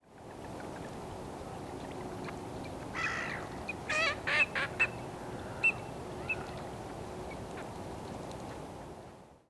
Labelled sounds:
Eurasian Teal (Anas crecca)
- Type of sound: call
- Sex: female, male
- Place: Leiblach Mündung, bei Bregenz, Vorarlberg, Austria
- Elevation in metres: 400
- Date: 2021-11-19 10:45
- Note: 13 birds, male and female, courtship